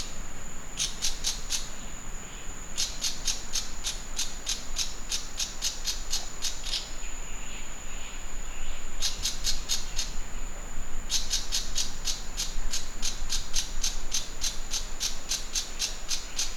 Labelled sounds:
Rarotonga Monarch (Pomarea dimidiata)